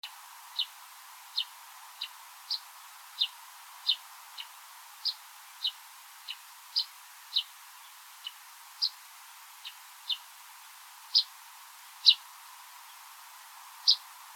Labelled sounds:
Eurasian Tree Sparrow (Passer montanus)
- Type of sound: call, song
- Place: Augsburg, Siebenbrunn, wagu.wis, Germany
- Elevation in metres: 500
- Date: 2017-04-23 13:30